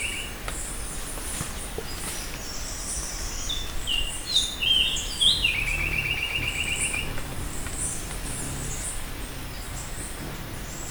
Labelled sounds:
Black-thighed Grosbeak (Pheucticus tibialis)
- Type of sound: song